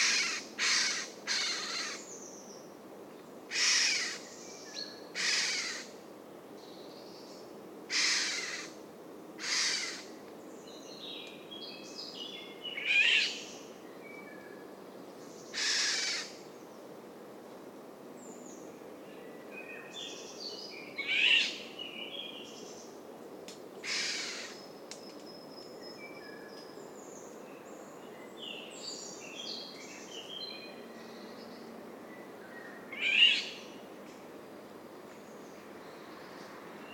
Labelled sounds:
Eurasian Golden Oriole (Oriolus oriolus)
- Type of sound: call